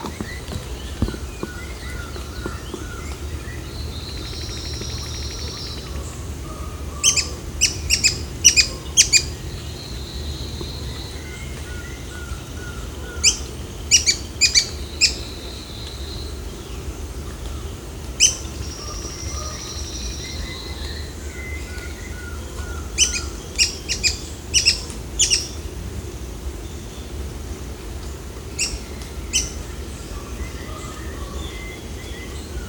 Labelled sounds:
White-throated Spadebill (Platyrinchus mystaceus)
- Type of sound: call
- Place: Rua das Amoreiras, Reserva Florestal Morro Grande, São Lourenço da Serra, São Paulo, Brazil
- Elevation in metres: 1000
- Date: 2020-09-24 06:19